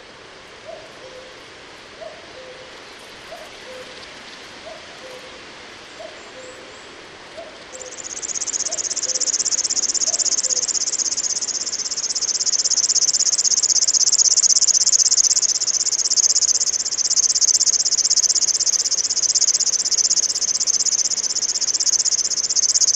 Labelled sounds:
River Warbler (Locustella fluviatilis)
- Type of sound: song